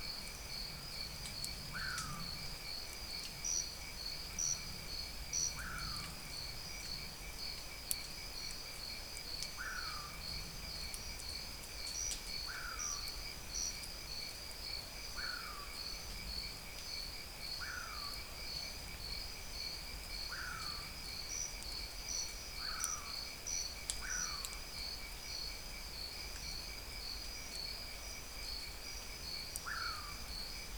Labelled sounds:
Ocellated Poorwill (Nyctiphrynus ocellatus)
- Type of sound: song